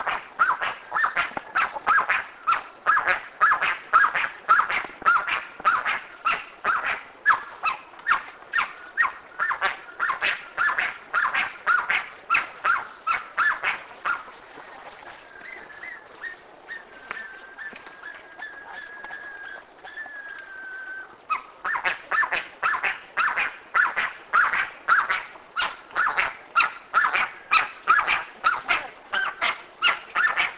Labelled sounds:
Andean Guan (Penelope montagnii)
- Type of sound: song
- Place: La Mucuy, Sierra Nevada NP, Merida, Venezuela
- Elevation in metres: 2100